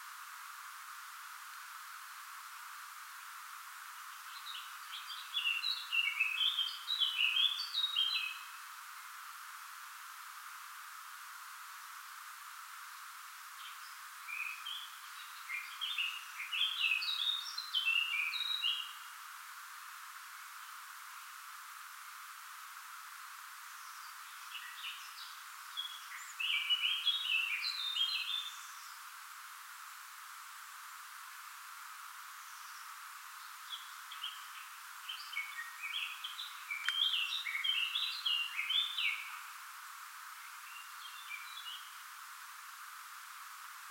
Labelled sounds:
Eurasian Blackcap (Sylvia atricapilla)
- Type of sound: song